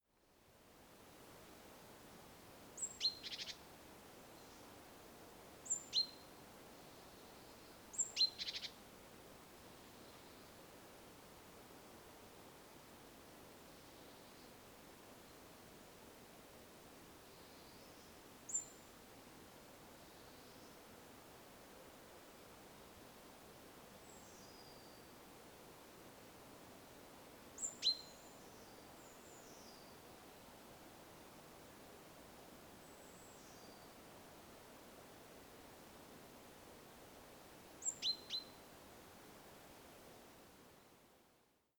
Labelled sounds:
Great Tit (Parus major)
- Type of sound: call
- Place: ROD Browarnik (near Tychy), Tychy, śląskie, Poland
- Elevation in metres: 260
- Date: 2020-08-22 05:55
- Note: Mixed forest. MKE 600 and ZOOM H1n